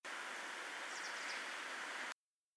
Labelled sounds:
Eurasian Wren (Troglodytes troglodytes)
- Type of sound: nocturnal flight call
- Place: Beaumont-lès-Valence, Drôme, Auvergne-Rhône-Alpes, France
- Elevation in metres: 150
- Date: 2020-03-30 04:58
- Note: Highpass filter (1700/12 dB), certainly night migration - SM4